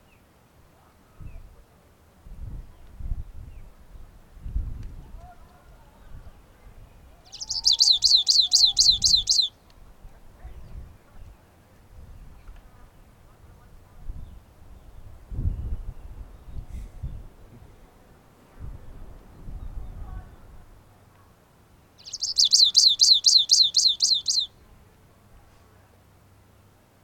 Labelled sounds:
Stripe-tailed Yellow Finch (Sicalis citrina)
- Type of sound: song